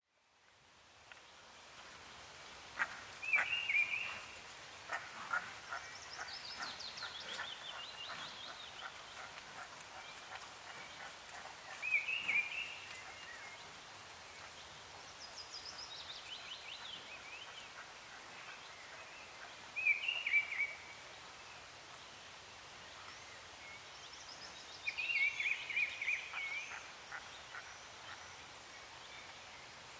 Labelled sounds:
Common Merganser (Mergus merganser)
- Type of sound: flight call
- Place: Örstig, Nyköping Municipality, Södermanland County, Sweden
- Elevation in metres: 0
- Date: 2022-06-06